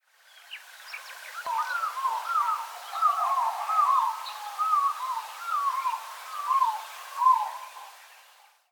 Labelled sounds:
African Fish Eagle (Haliaeetus vocifer)
- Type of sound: call
- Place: City of Matlosana (near Klerksdorp), Southern DC, North West, South Africa
- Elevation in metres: 1300
- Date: 2020-05-10 06:30
- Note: Calling from above dam